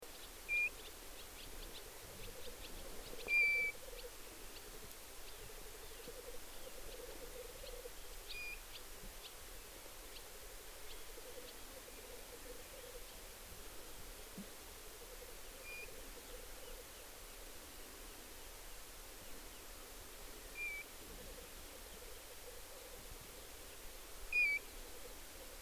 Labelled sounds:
European Golden Plover (Pluvialis apricaria)
- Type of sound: call
- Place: Sokas, Latvia
- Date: 2010-05-03 07:00
- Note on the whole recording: call alarm